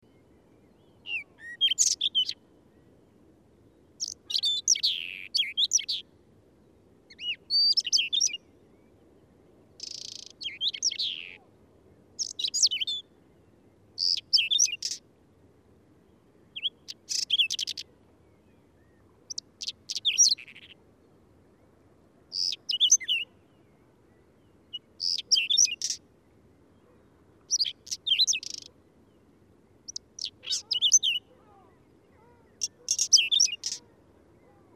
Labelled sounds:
Whinchat (Saxicola rubetra)
- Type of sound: song
- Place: Støylemyrane, Sandsøya, Norway
- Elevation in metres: 5
- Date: 2012-05-23 02:59